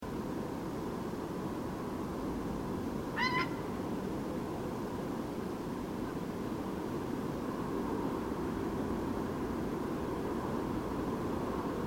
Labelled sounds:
Pink-footed Goose (Anser brachyrhynchus)
- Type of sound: nocturnal flight call
- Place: Great Britain (near Hexham), Northumberland, England, United Kingdom
- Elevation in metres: 150
- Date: 2021-09-24 23:00
- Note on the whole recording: Nocmig recording from garden. Telinga parabola and stereo mic Mk2. Hpf on mic and recorder around 250 Hz - no other processing. There were around 10 large skein of these geese between 10pm and 4 am - this is one example - see also XC676699 - I have amplified this recording compared to that one